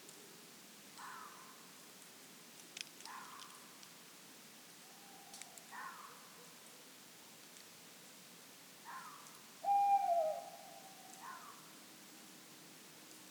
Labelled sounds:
Tawny Owl (Strix aluco)
- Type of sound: song